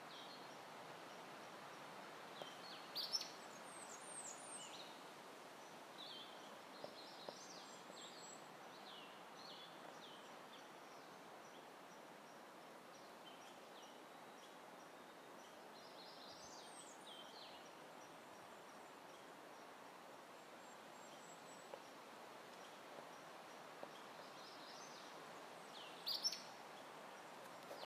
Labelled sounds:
Acadian Flycatcher (Empidonax virescens)
- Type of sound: song
- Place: Rensselaerville, Albany County, New York, United States
- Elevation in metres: 600
- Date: 2016-06-14 08:20